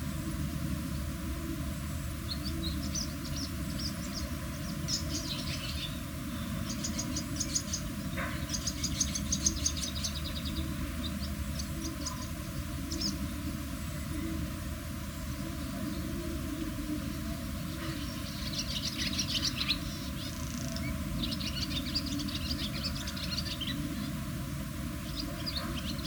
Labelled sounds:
Barn Swallow (Hirundo rustica)